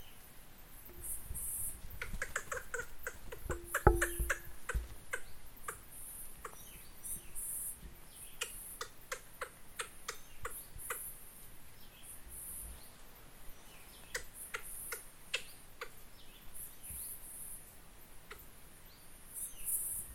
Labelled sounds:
Andean Motmot (Momotus aequatorialis)